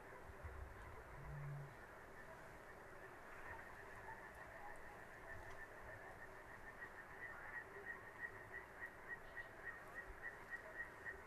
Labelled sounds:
Eurasian Bittern (Botaurus stellaris)
- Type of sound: song